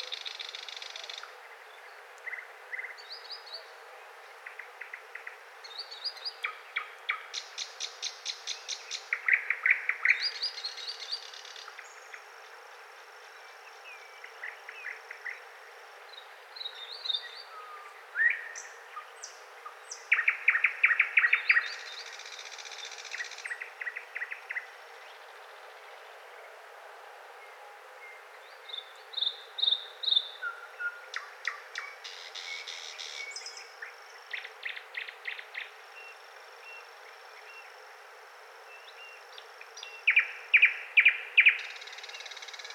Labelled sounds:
Thrush Nightingale (Luscinia luscinia)
- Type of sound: song